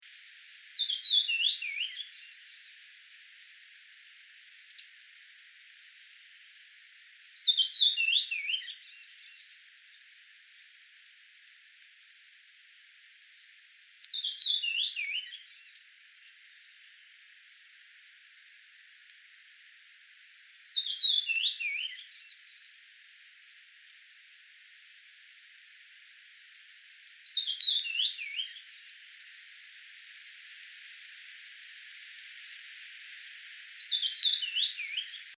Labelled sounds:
Mountain Fulvetta (Alcippe peracensis)
- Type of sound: song
- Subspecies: annamensis
- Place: Ho Tuyen Lam, Da Lat, South Annam, Vietnam